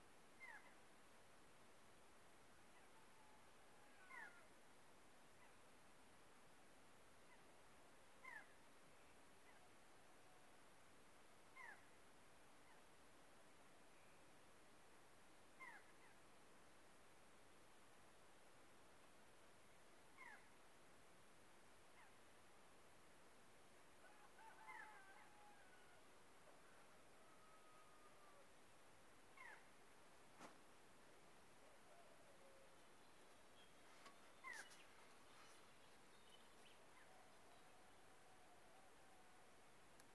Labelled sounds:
Barred Forest Falcon (Micrastur ruficollis)
- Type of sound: call